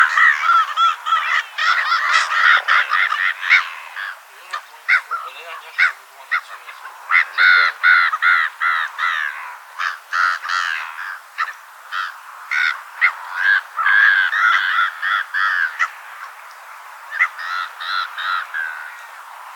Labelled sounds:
Slender-billed Gull (Chroicocephalus genei)
- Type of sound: call
- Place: Hyères, Var, Provence-Alpes-Côte d'Azur, France
- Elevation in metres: 0
- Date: 2017-04-27 18:30